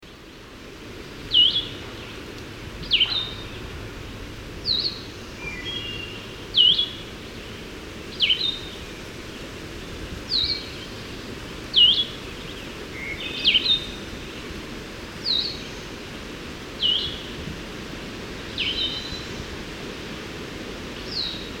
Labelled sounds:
Blue-headed Vireo (Vireo solitarius)
- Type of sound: song
- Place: New York: Arnot Forest--Irish Hill, 2.6 km E Cayuta, United States
- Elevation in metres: 600
- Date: 2018-06-12 07:30